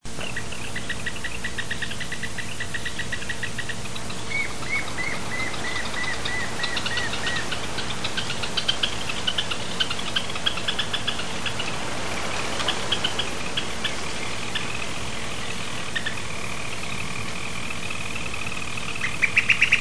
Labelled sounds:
Great Xenops (Megaxenops parnaguae)
- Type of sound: song
- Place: Serra das Moças, Parambu, State of Ceará, Brazil
- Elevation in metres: 800
- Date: 2006-03-17 07:40